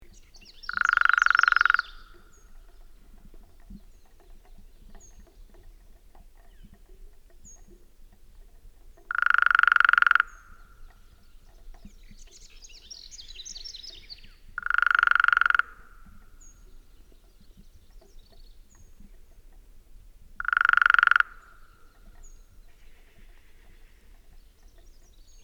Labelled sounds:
Hairy Woodpecker (Leuconotopicus villosus)
- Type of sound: drumming
- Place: Barfoot Junction, Cochise Co., Arizona, United States
- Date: 2009-05-20 05:30